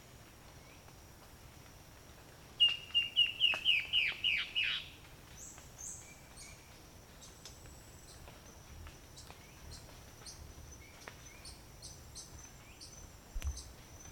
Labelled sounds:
Guianan Warbling Antbird (Hypocnemis cantator)